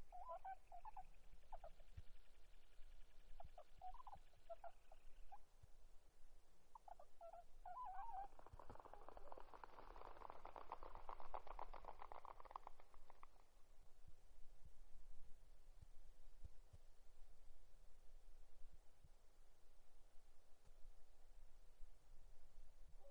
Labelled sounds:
Tundra Swan (Cygnus columbianus)
- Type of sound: call